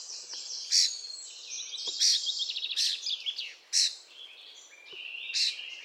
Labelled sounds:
Common Starling (Sturnus vulgaris)
- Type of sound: flight call
- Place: Etang du rupt near La Chapelle-sur-Erdre, Loire-Atlantique, Pays de la Loire, France
- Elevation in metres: 20
- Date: 2022-05-04 08:12